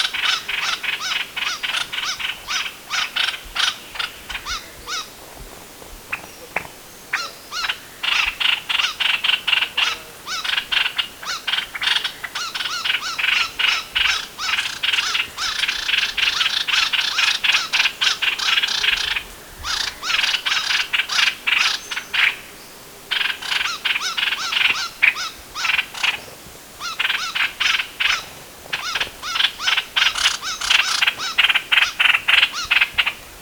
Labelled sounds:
Shelley's Greenbul (Arizelocichla masukuensis)
- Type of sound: call